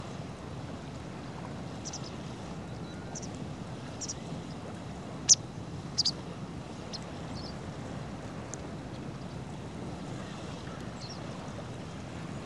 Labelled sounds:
White Wagtail (Motacilla alba)
- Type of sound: flight call
- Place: Ballyvoge, Cork, County Cork, Ireland
- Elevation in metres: 20
- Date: 2022-08-30 07:00